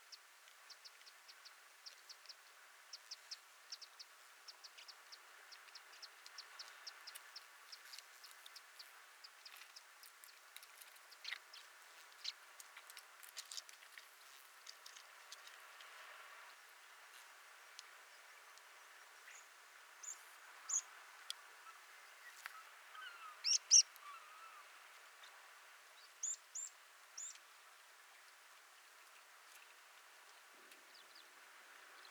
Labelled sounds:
European Rock Pipit (Anthus petrosus)